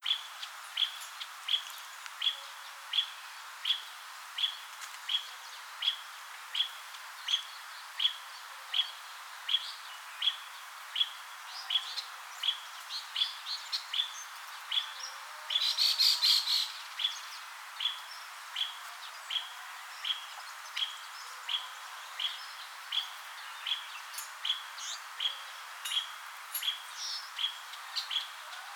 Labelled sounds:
Lesser Honeyguide (Indicator minor)
- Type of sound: song
- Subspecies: teitensis
- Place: Bowling Green, Muthaiga Country Club, Muthaiga, Nairobi County, Kenya
- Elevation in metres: 1700
- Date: 2022-06-25 14:21
- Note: Bird singing persistently from canopy of same tree on different days over an extended period of time. Recording amplified and high pass filters applied to reduce traffic noise using Audacity